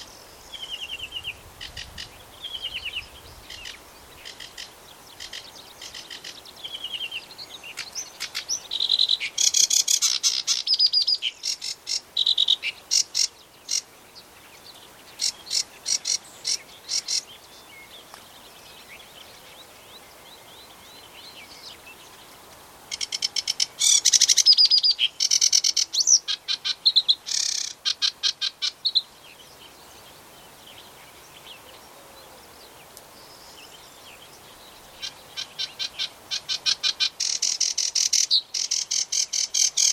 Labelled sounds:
Sedge Warbler (Acrocephalus schoenobaenus)
- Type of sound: song